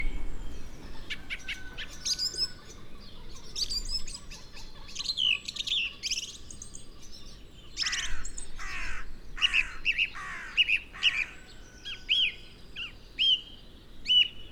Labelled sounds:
Song Thrush (Turdus philomelos)
- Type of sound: song
- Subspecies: clarkei
- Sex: male
- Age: adult
- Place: Ryedale District (near Helperthorpe), North Yorkshire, England, United Kingdom
- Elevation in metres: 80
- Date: 2021-02-21 07:14